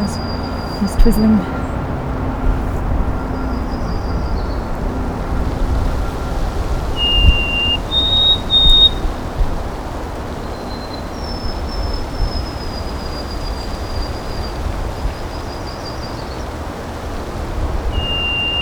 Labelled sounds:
White-throated Sparrow (Zonotrichia albicollis)
- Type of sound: song